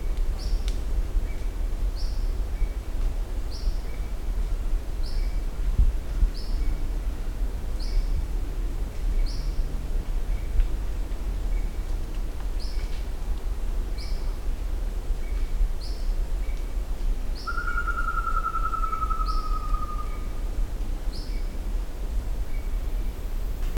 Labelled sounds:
Amazonian Pygmy Owl (Glaucidium hardyi)
- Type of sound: song